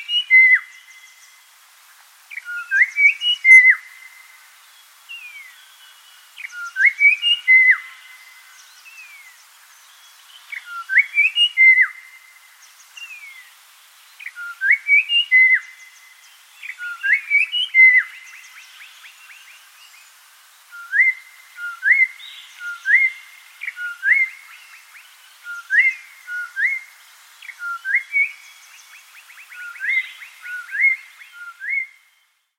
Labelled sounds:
Chorister Robin-Chat (Cossypha dichroa)
- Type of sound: song